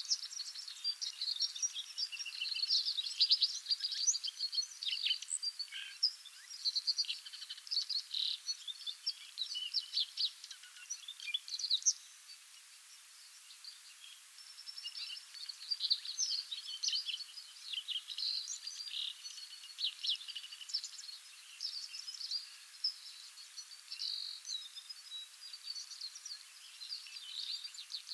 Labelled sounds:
Lawrence's Goldfinch (Spinus lawrencei)